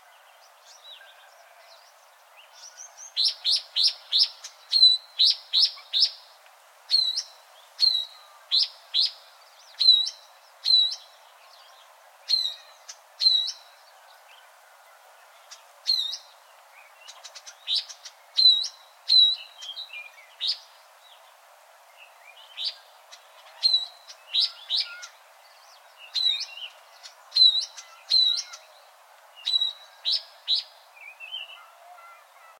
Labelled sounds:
Lynes's Cisticola (Cisticola distinctus)